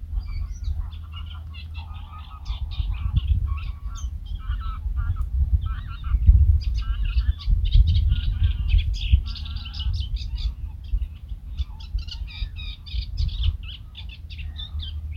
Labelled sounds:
Moustached Warbler (Acrocephalus melanopogon)
- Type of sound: song